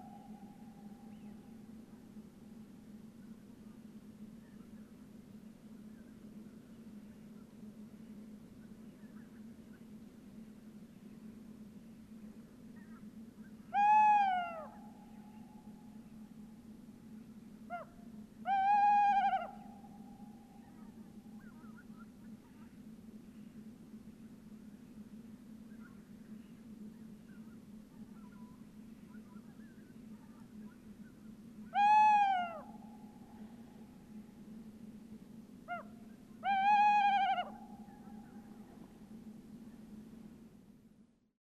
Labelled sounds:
Tawny Owl (Strix aluco)
- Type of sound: song